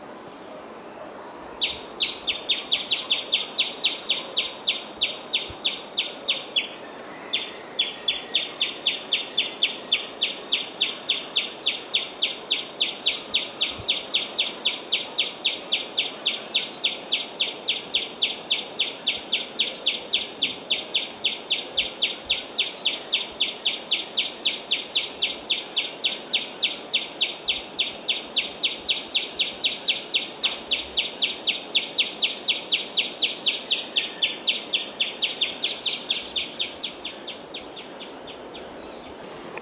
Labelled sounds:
Sombre Hummingbird (Eupetomena cirrochloris)
- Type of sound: call
- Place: Bairro do Guaraú, Peruíbe, São Paulo State, Brazil
- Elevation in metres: 20
- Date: 2018-04-10 06:00